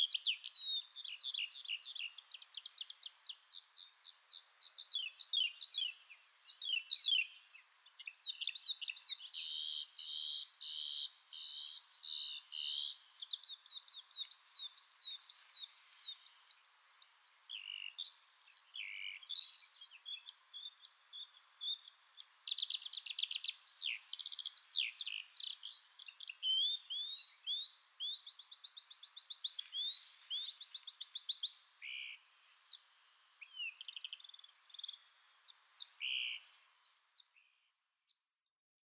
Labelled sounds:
Eurasian Skylark (Alauda arvensis)
- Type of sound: song